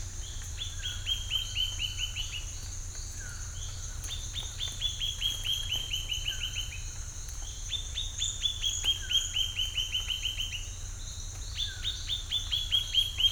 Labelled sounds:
Scaly-throated Leaftosser (Sclerurus guatemalensis)
- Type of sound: song
- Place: Pipeline Road, Soberania National Park, Panama
- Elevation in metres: 70
- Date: 2017-06-01 06:23
- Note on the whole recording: I played one song from XC16068 as playback